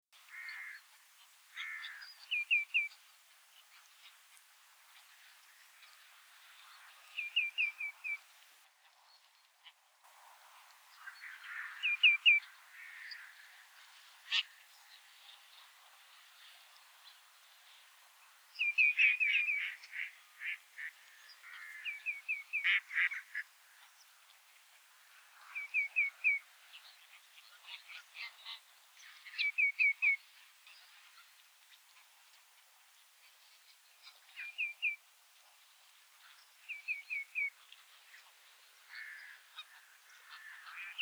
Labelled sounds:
Common Greenshank (Tringa nebularia)
- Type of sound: call, flight call
- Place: Kiesgrube Thaining, near Vilgertshofen, Landsberg/Lech, Oberbayern, Bayern, Germany
- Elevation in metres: 700
- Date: 2018-09-26 08:53